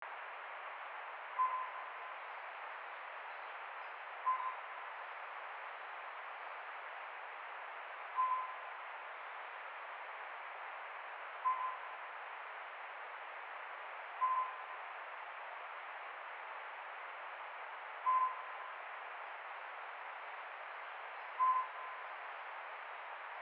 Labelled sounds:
Northern Pygmy Owl (Glaucidium californicum)
- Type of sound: song
- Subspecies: californicum
- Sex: male
- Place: Quartz Creek Mainline, Clatsop State Forest, Clatsop County, Oregon, United States
- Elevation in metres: 650
- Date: 2019-03-31 10:36